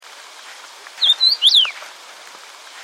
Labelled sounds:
Common Rosefinch (Carpodacus erythrinus)
- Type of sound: song
- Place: De Cocksdorp, Texel, Noord-Holland, Netherlands
- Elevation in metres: 0
- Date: 2012-06-06 09:30
- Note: Uncommon breeding brid in the Netherlands